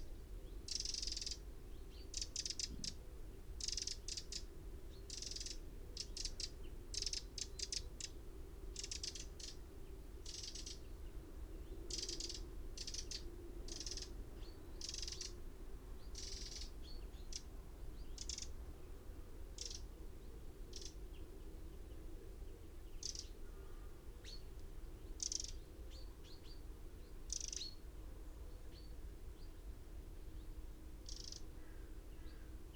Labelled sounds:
Eurasian Wren (Troglodytes troglodytes)
- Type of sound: call